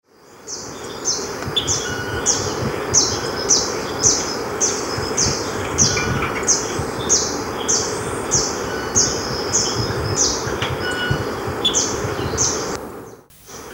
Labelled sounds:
Brown Violetear (Colibri delphinae)
- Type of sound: song
- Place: Pichincha: ridge between Río Mindo and Río Nambillo, 3 km SE Mindo, Ecuador
- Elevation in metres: 1600
- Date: 1997-05-28